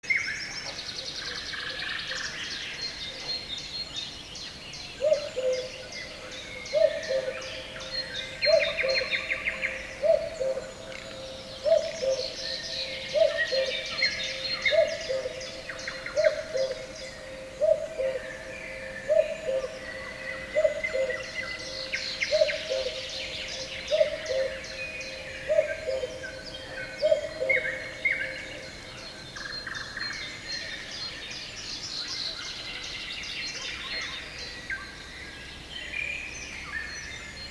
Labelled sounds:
Common Cuckoo (Cuculus canorus)
- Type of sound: song
- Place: Kokshamary, Zvenigovsky District, Mari El Republic, Russian Federation
- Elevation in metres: 50
- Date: 2021-05-11 06:00